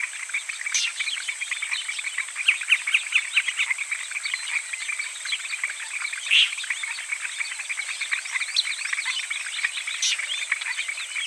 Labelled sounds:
Yellow-breasted Chat (Icteria virens)
- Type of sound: song
- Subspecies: auricollis
- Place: Privanzas Los Mochis Ahome, Sinaloa, Mexico
- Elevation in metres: 10
- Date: 2020-05-17 09:30